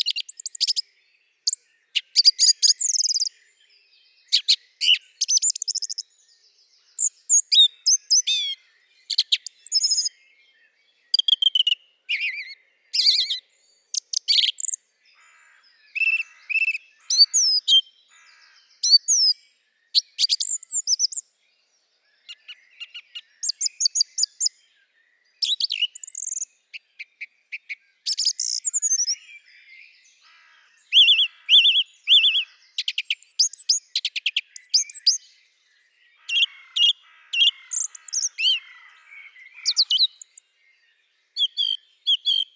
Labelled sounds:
Song Thrush (Turdus philomelos)
- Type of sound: song